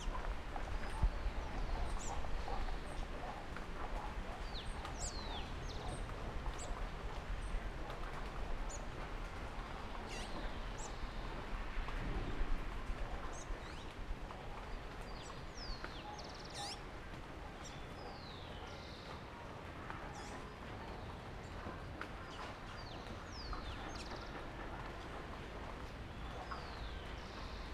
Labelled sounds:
Blue-grey Tanager (Thraupis episcopus)
- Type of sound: song